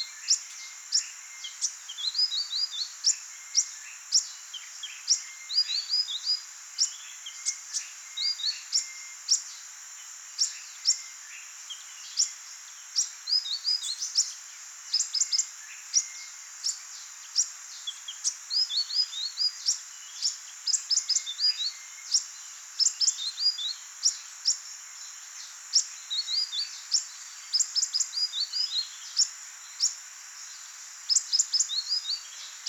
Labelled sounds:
Van Hasselt's Sunbird (Leptocoma brasiliana)
- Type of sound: song